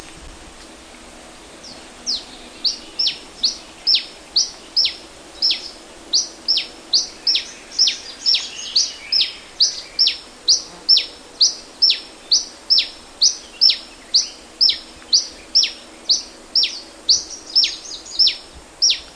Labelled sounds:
Brown-throated Sunbird (Anthreptes malacensis)
- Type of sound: song
- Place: Kuala Selangor, Selangor, Malaysia
- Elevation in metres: 20
- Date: 2014-07-23 08:30